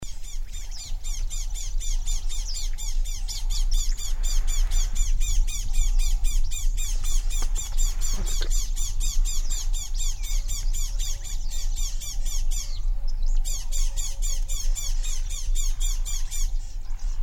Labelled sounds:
Rattling Cisticola (Cisticola chiniana)
- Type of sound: alarm call
- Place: Hwange, Matabeleland North Province, Zimbabwe
- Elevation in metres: 1000
- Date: 2016-12-19 08:00
- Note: Calling from the top of a bush close to the road. Reason for alarm call unknown